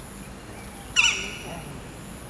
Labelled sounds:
Greater Yellownape (Chrysophlegma flavinucha)
- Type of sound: call
- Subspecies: flavinucha
- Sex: female
- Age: adult
- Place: Sai Yok, Sai Yok District, Kanchanaburi, Thailand
- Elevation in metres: 90
- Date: 2022-02-05 17:30